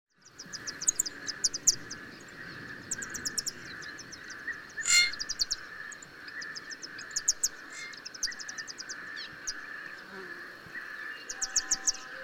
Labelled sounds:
Marsh Widowbird (Euplectes hartlaubi)
- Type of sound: call
- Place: North of Kawambwa, Luapula province, Zambia
- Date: 2016-09-17 11:00